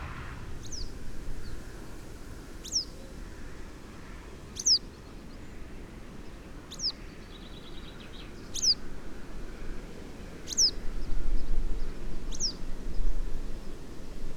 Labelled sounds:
Western Yellow Wagtail (Motacilla flava)
- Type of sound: call, flight call
- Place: Ryedale District (near West Lutton), North Yorkshire, England, United Kingdom
- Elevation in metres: 120
- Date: 2016-07-01 06:57